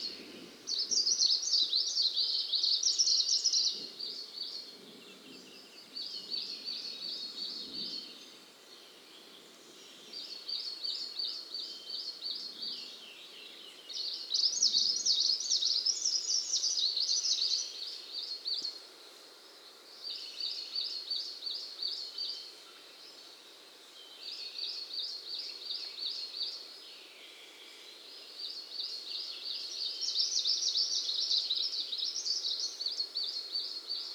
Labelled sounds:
Two-barred Warbler (Phylloscopus plumbeitarsus)